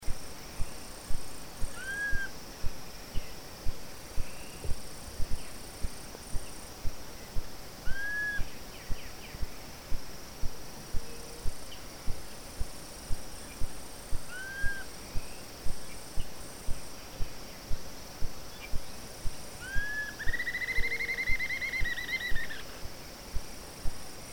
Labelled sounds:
Swainson's Flycatcher (Myiarchus swainsoni)
- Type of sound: song
- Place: Establecimiento Los Picazos, Tres Marias, Formosa, Argentina
- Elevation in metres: 60
- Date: 2013-10-05 11:00